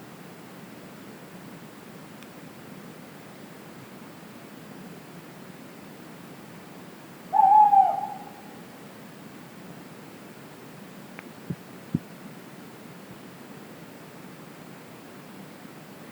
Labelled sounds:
Tawny Owl (Strix aluco)